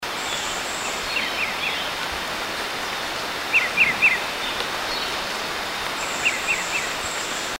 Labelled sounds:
Green Shrike-Vireo (Vireolanius pulchellus)
- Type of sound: song
- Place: Las Heliconias Lodge, Volcan Tenorio, Alajuela, Costa Rica
- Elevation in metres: 550
- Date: 2014-01-12 10:00